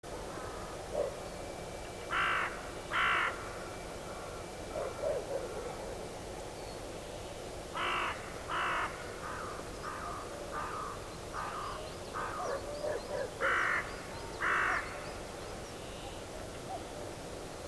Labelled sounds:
Carrion Crow (Corvus corone)
- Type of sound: call, song
- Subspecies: orientalis
- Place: Khonuu, Momskiy Natsional'nyy Ulus, Respublika Sakha (Yakutiya), Russian Federation
- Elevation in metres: 200
- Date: 2021-06-07 07:00